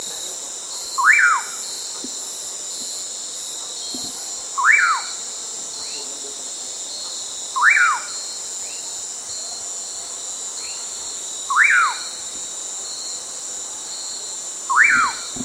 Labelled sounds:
Pauraque (Nyctidromus albicollis)
- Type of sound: song
- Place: Roura, Beauséjour, French Guiana
- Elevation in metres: 110
- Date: 2018-10-26 20:30